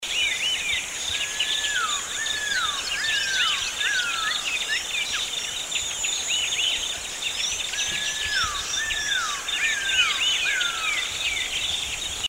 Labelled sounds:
Cuckoo Roller (Leptosomus discolor)
- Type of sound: song
- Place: Mananara Lodge, Anjozorobe, Madagascar
- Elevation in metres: 1300
- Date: 2013-12-15 08:30